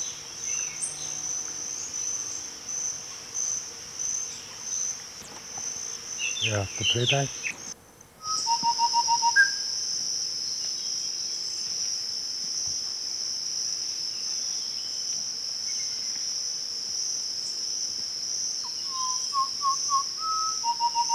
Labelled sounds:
Rufous-and-white Wren (Thryophilus rufalbus)
- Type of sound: song